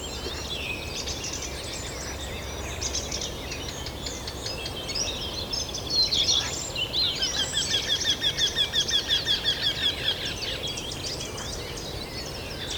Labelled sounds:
Eurasian Wryneck (Jynx torquilla)
- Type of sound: song